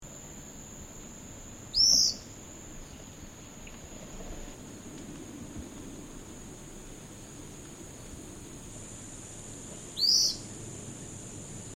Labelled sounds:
Greenish Elaenia (Myiopagis viridicata)
- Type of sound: call
- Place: Old Gamboa Road, Panama Province, Panama
- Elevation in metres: 100
- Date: 2007-01-01 11:30